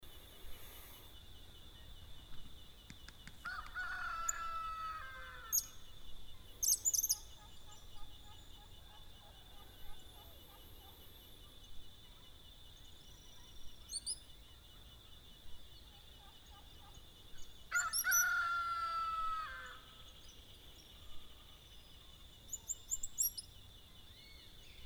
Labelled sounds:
Cattle Tyrant (Machetornis rixosa)
- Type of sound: song
- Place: Establecimiento Los Picazos, Tres Marias, Formosa, Argentina
- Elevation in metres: 60
- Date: 2011-08-07 07:00